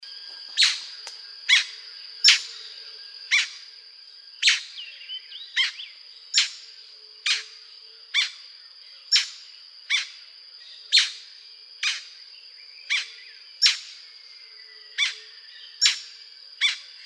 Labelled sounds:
Black-headed Saltator (Saltator atriceps)
- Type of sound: call
- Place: Paval, Chiapas, Mexico
- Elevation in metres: 500
- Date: 2015-03-29 06:12
- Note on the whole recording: from low to the canopy